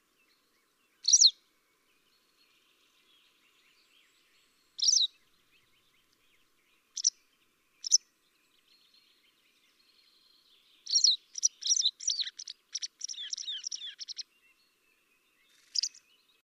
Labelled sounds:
White Wagtail (Motacilla alba)